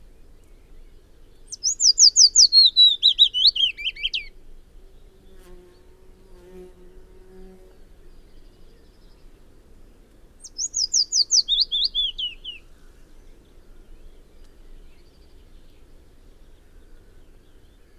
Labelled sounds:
Willow Warbler (Phylloscopus trochilus)
- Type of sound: song
- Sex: male
- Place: Ryedale District (near Helperthorpe), North Yorkshire, England, United Kingdom
- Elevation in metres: 80
- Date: 2011-05-29 06:05